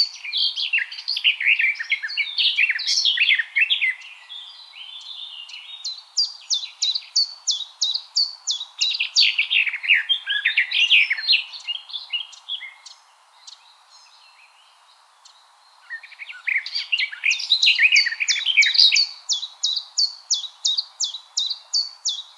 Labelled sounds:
Garden Warbler (Sylvia borin)
- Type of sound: song